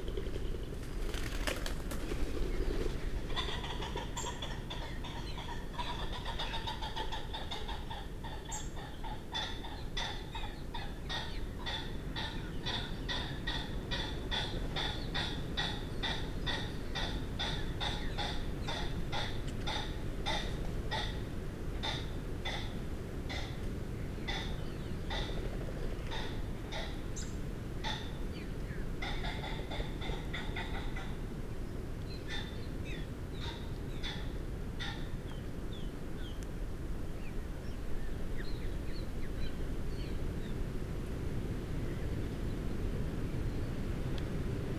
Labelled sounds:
Common Pheasant (Phasianus colchicus)